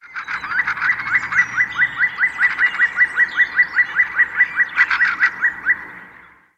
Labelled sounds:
Black Woodpecker (Dryocopus martius)
- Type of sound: call
- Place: Tarvaala, Laukaa, Central Finland, Finland
- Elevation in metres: 90
- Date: 2011-05-05 07:00